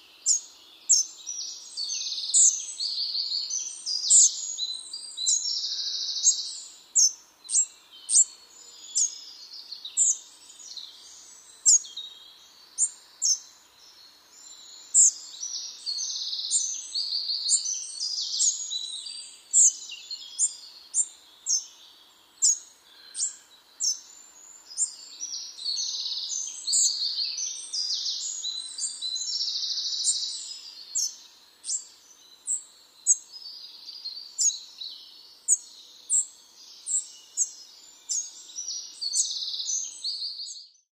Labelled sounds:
Spotted Flycatcher (Muscicapa striata)
- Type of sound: song